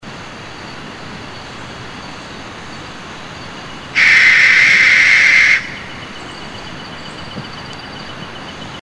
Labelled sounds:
Minahassa Masked Owl (Tyto inexspectata)
- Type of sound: call
- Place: Sulawesi; Lore Lindu NP, just before the Anaso turning, Indonesia
- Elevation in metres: 1700
- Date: 1998-12-16 23:00